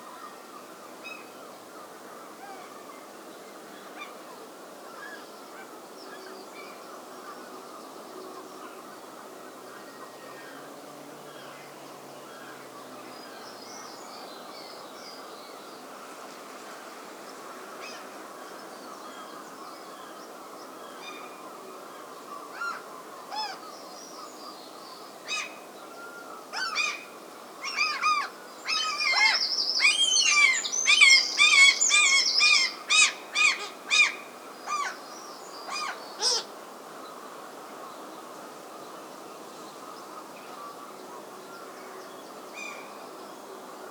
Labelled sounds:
Common Gull (Larus canus)
- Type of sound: call, flight call
- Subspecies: canus
- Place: Knott End-on-Sea, Fylde, Lancashire, England, United Kingdom
- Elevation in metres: 0
- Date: 2020-03-25 05:39